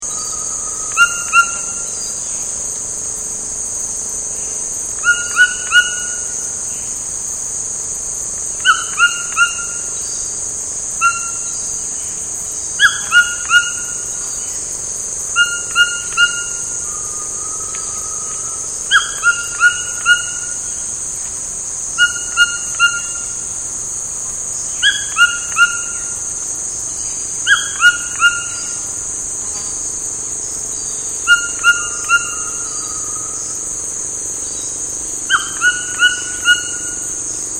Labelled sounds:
White-throated Toucan (Ramphastos tucanus)
- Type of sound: song
- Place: Sachavacayoc Lodge, Tambopata, Peru
- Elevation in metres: 270
- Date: 2003-09-22 16:20